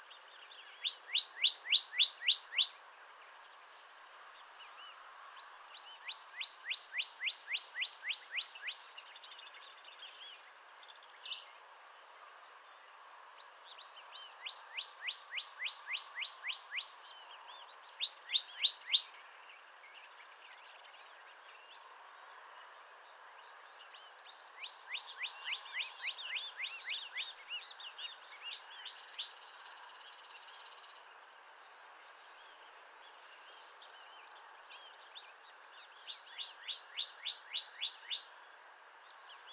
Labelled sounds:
Northern Cardinal (Cardinalis cardinalis)
- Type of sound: song
- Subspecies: carneus
- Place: ASHRAM PUERTO ESCONDIDO, El Tomatal Santa María Colotepec, Oaxaca, Mexico
- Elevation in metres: 10
- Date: 2022-08-11 08:03